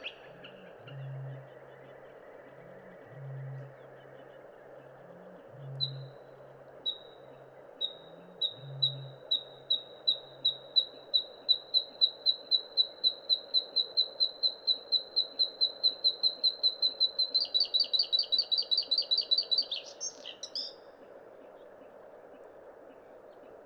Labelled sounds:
Bluethroat (Luscinia svecica)
- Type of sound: song